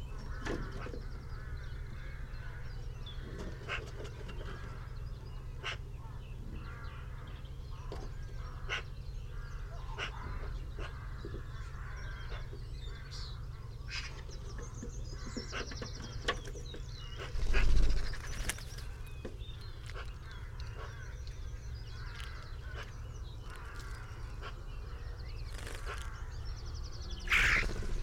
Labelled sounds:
Eurasian Magpie (Pica pica)
- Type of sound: call